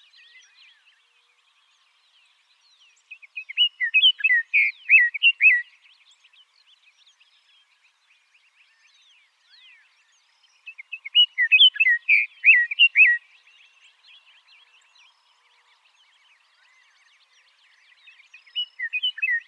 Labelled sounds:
Scott's Oriole (Icterus parisorum)
- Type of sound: dawn song